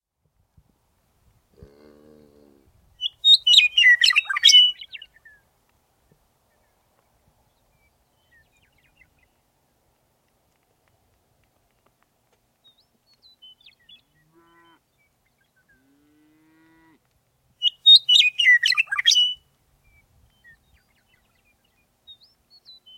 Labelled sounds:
Western Meadowlark (Sturnella neglecta)
- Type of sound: song
- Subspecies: neglecta
- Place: Goshen, Bingham County, Idaho, United States
- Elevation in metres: 1500
- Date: 2011-05-28 20:13